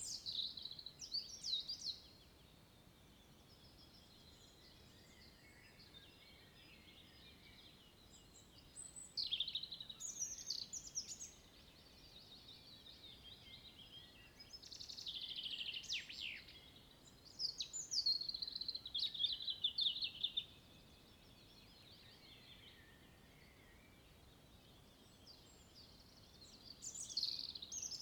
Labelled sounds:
European Robin (Erithacus rubecula)
- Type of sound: song